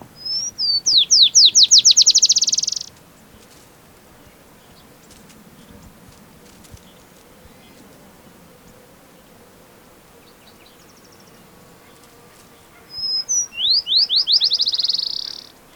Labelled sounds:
Black-chinned Sparrow (Spizella atrogularis)
- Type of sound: song
- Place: Prescott, Yavapai, Arizona, United States
- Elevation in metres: 1800
- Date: 2015-03-10 07:00
- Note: In scrub oak chaparral. Note that there are 2 song types. One with upslurred notes, and one with downslurred notes